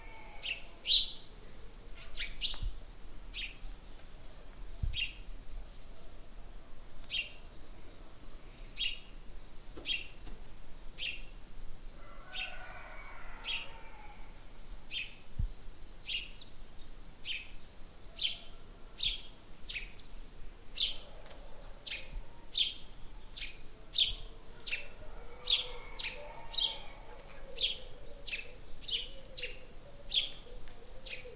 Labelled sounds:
House Sparrow (Passer domesticus)
- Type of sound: call
- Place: Caxambu, Minas Gerais, Brazil
- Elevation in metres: 900
- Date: 2018-05-05 06:00